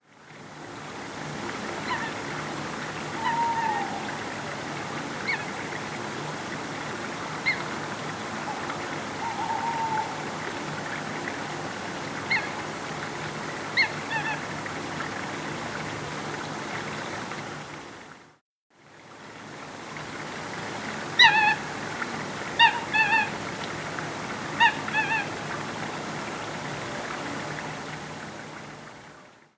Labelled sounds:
Eurasian Coot (Fulica atra)
- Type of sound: flight call
- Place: Hägendorf, Olten, Solothurn, Switzerland
- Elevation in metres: 500
- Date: 2017-04-02 02:36